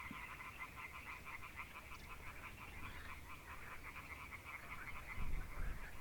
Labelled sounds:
Spotted Crake (Porzana porzana)
- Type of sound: flight call
- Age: adult
- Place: Arrondissement de Quimper (near Trégunc), Finistere, Brittany, France
- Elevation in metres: 0
- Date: 2022-04-25 22:05
- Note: Probably a migratory bird, no other calls heard during twenty minutes at this place